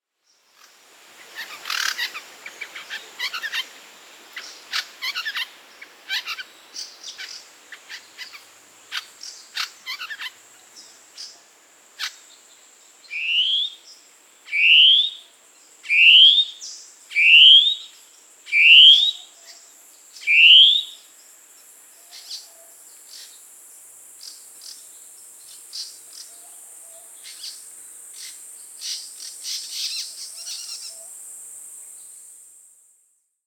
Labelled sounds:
Spectacled Monarch (Symposiachrus trivirgatus)
- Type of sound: call, song
- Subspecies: melanorrhous
- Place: Mt Lewis, Queensland, Australia
- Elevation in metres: 550
- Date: 2017-01-24 07:30
- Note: Soft chattering followed by song